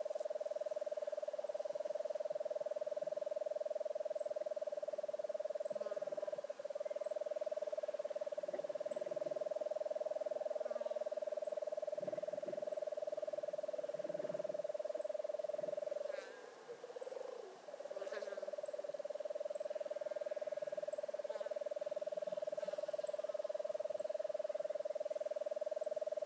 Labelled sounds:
Lesser Nighthawk (Chordeiles acutipennis)
- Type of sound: song